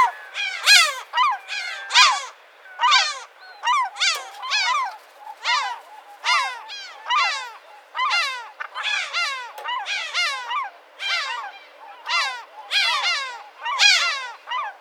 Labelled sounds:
Slaty-backed Gull (Larus schistisagus)
- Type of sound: call